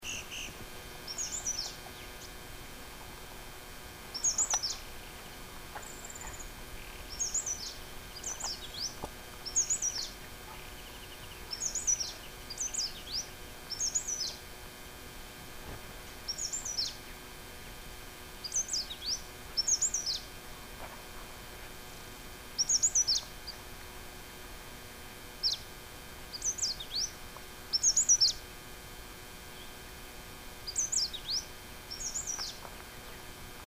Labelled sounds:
Ashy-throated Warbler (Phylloscopus maculipennis)
- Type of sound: song
- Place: Mount Victoria, Myanmar
- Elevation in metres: 2500
- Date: 2011-01-16 10:30
- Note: [bad background noise - unknown cause!]